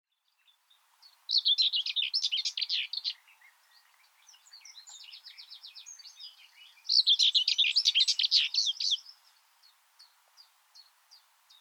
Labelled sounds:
Common Whitethroat (Curruca communis)
- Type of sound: song
- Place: Buytenpark west, Zoetermeer, ZH, Netherlands
- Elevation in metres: 1
- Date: 2014-04-30 06:05